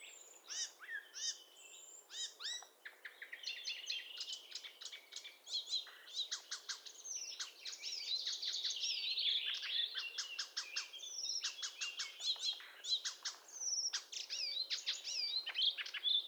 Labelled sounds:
Icterine Warbler (Hippolais icterina)
- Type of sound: song